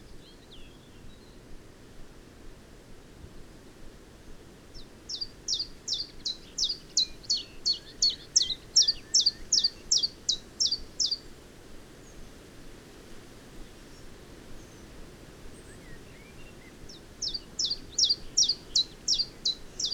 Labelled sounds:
Common Chiffchaff (Phylloscopus collybita)
- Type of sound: song